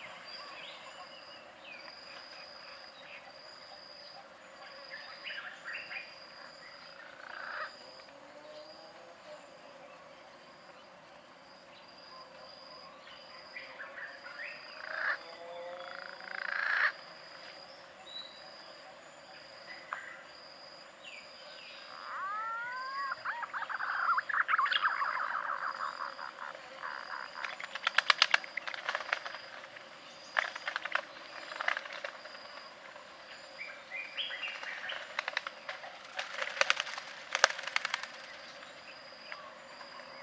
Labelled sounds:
Pink-necked Green Pigeon (Treron vernans)